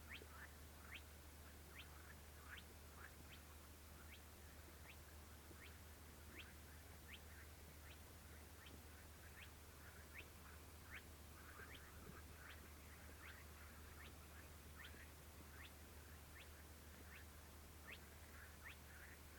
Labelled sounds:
Spotted Crake (Porzana porzana)
- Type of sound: song